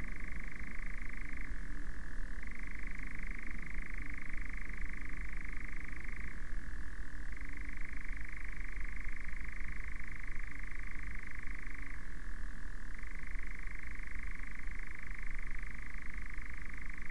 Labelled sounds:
European Nightjar (Caprimulgus europaeus)